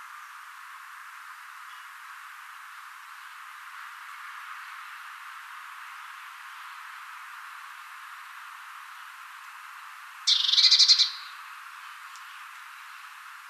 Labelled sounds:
Eurasian Blue Tit (Cyanistes caeruleus)
- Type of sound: call